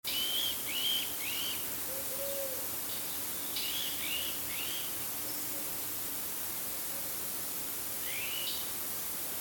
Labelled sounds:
Iberian Magpie (Cyanopica cooki)
- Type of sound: call
- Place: Quinta dos Pinheiros, Lagos, Faro, Portugal
- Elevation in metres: 30
- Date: 2014-08-20 06:00